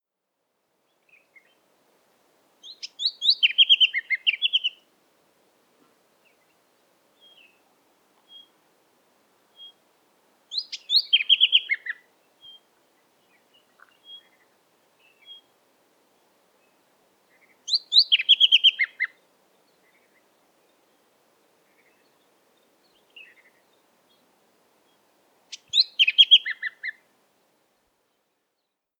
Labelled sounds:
Chestnut-vented Warbler (Curruca subcoerulea)
- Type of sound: song
- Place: Karee Kloof Private Nature Reserve, Free State, South Africa
- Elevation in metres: 1400
- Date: 2019-01-25 06:07
- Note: Bird calling on Karee Kloof Private Nature Reserve. Amplification Peak -3.0dB, Noise Reduction 12dB, High Pass Filter 300hz 12dB